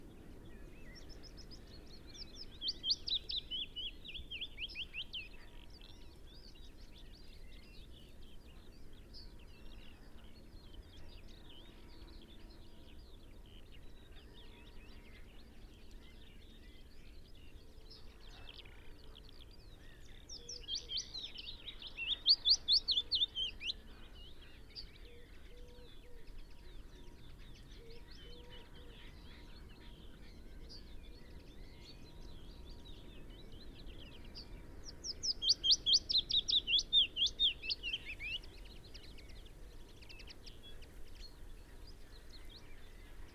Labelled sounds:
Willow Warbler (Phylloscopus trochilus)
- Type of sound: song
- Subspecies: trochilus
- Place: Ryedale District (near Helperthorpe), North Yorkshire, England, United Kingdom
- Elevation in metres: 80
- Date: 2020-04-18 06:15